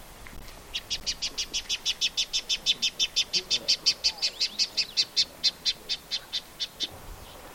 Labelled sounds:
Grass Wren (Cistothorus platensis)
- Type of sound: call
- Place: Cruz Conga, Cajamarca, Peru
- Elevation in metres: 3300
- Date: 2014-05-16 08:30